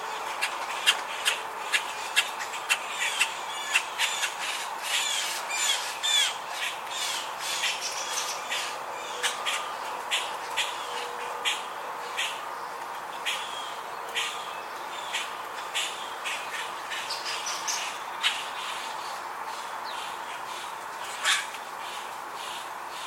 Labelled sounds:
Common Grackle (Quiscalus quiscula)
- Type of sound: flight call